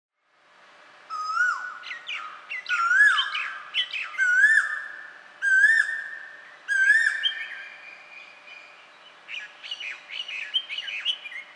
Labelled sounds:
Asian Koel (Eudynamys scolopaceus)
- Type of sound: call
- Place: Mysore, Mandya County, Karnataka, India
- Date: 2017-04-20 5:45